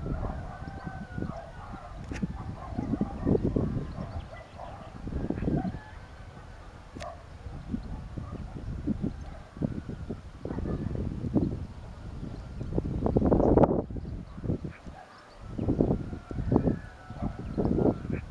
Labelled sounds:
European Goldfinch (Carduelis carduelis)
- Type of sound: song